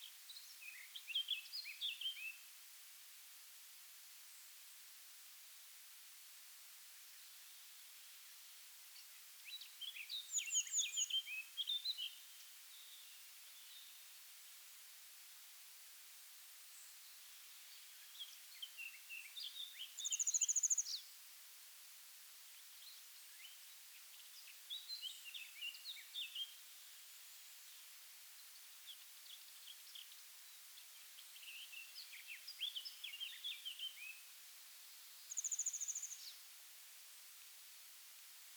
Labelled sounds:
Grey Wagtail (Motacilla cinerea)
- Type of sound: song